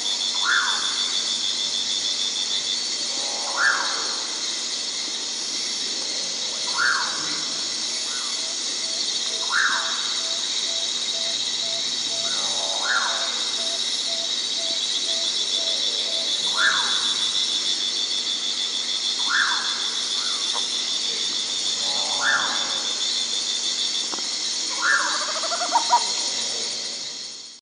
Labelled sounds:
Tropical Screech Owl (Megascops choliba)
- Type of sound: song